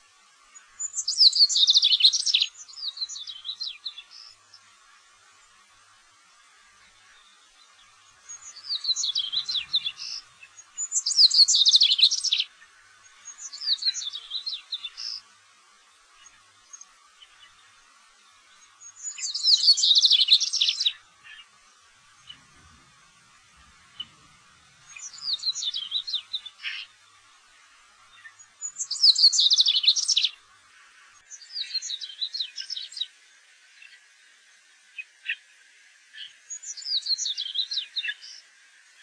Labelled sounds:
Double-collared Seedeater (Sporophila caerulescens)
- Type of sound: song